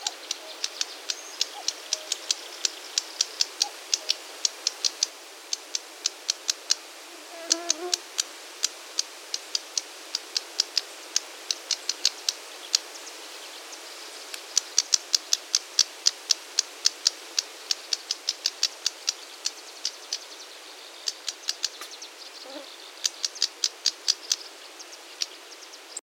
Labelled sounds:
Black-browed Reed Warbler (Acrocephalus bistrigiceps)
- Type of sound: call
- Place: Honghe National Nature Reserve, Heilongjiang, China
- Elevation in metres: 50
- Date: 2012-07-01 07:40